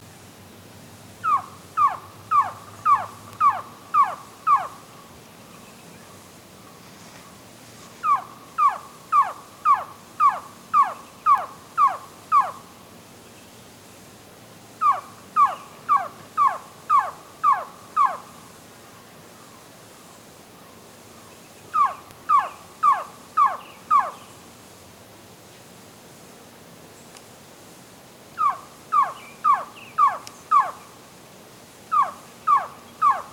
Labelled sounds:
Mountain Trogon (Trogon mexicanus)
- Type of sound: song
- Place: Cerro San Felipe (La Cumbre), Oaxaca, Mexico
- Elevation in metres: 2600
- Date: 2001-03-21 09:00
- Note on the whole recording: ID certainty 100%. (Archiv. tape 125 side A track 48 seq. A)